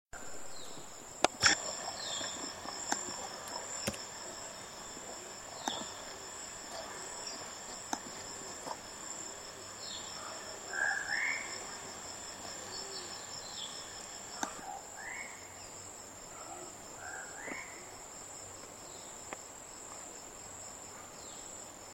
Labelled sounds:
Green-backed Honeyeater (Glycichaera fallax)
- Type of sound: call
- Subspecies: fallax
- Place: Varirata National Park, National Capital District, Papua New Guinea
- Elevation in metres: 850
- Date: 2013-07-16 13:00
- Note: A lone bird feeding in a fruiting Ficus, and giving quiet monosyllabic contact calls, the first four quiet but audible, the last two or three drowned out by the butcherbird. A minor edit occurs after the first call when i cut out a voice interjection